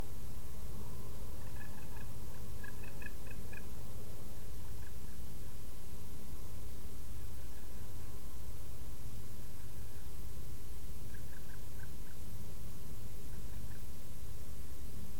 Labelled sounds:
Common Moorhen (Gallinula chloropus)
- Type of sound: flight call, nocturnal flight call
- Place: Great Britain (near Hunmanby), North Yorkshire, England, United Kingdom
- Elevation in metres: 60
- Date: 2020-03-27 01:15